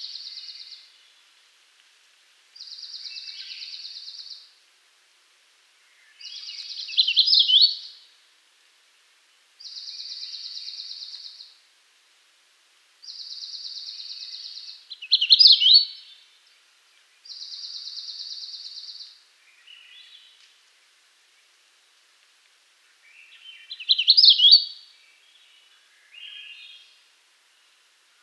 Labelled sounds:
Magnolia Warbler (Setophaga magnolia)
- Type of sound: song